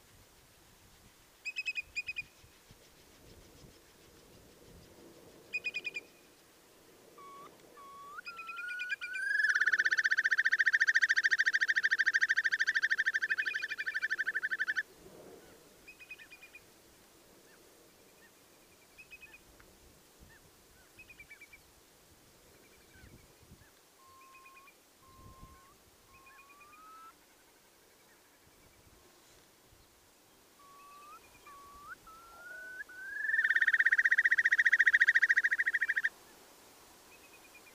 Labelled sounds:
Eurasian Whimbrel (Numenius phaeopus)